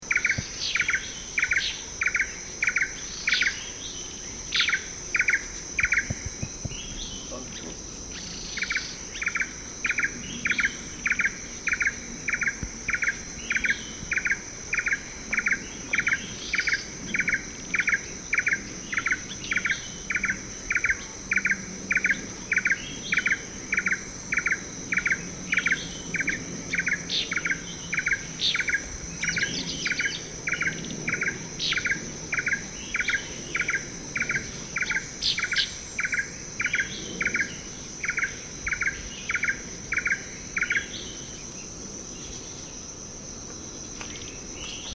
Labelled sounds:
Blue-eared Barbet (Psilopogon duvaucelii)
- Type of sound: call
- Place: Japanese garden. Bukit Tinggi, Pahang, Malaysia
- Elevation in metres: 1000
- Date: 2018-03-17 16:00